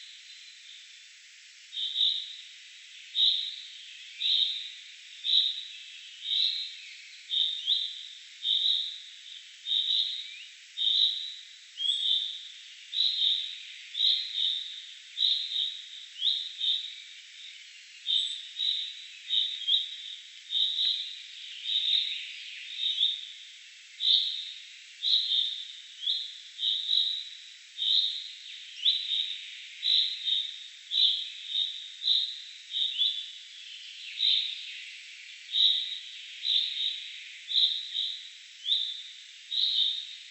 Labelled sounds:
Common Chaffinch (Fringilla coelebs)